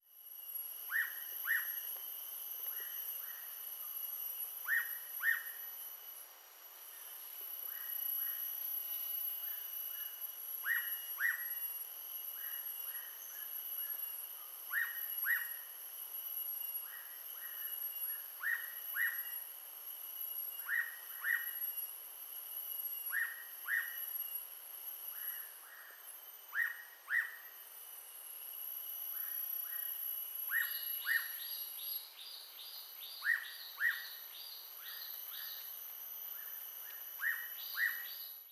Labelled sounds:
Hooded Pitta (Pitta sordida)
- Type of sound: song
- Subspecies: cucullata
- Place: San Kala Khiri national park, Thailand
- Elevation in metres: 100
- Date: 2023-05-21 11:30